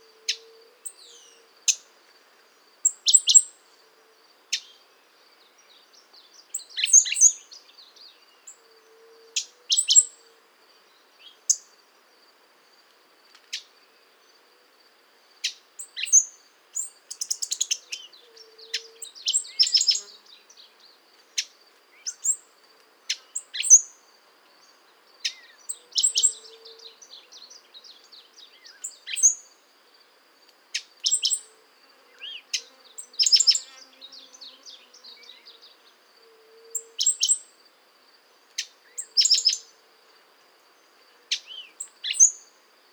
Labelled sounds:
Five-striped Sparrow (Amphispizopsis quinquestriata)
- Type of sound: song